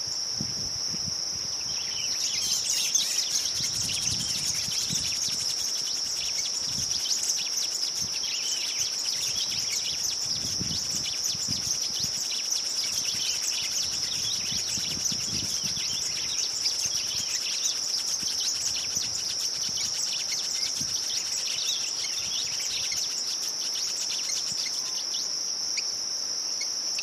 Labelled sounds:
Cinereous Warbling Finch (Microspingus cinereus)
- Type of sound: song
- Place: Belo Vale, Minas Gerais, Brazil
- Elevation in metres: 800
- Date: 2013-04-24 09:00